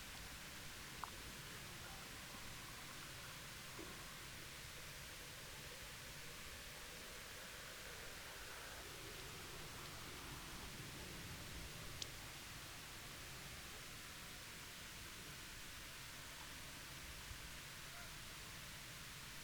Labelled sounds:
Corn Bunting (Emberiza calandra)